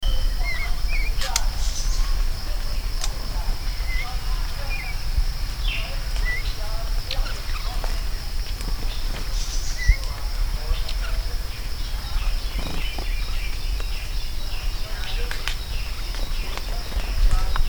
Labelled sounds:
Gabela Akalat (Sheppardia gabela)
- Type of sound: song
- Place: Kumbira - Gabela area (ANGOLA BIRDING ROUTE), Angola
- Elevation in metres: 1100
- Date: 2021-08-27 06:10